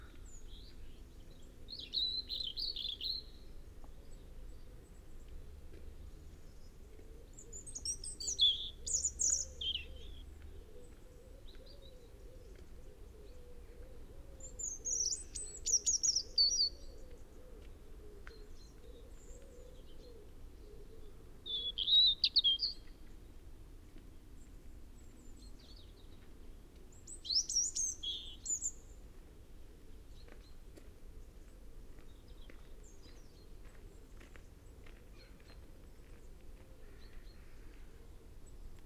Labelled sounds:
European Robin (Erithacus rubecula)
- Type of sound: song
- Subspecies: melophilus
- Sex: male
- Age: adult
- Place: Ryedale District (near Helperthorpe), North Yorkshire, England, United Kingdom
- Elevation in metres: 80
- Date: 2021-09-09 06:31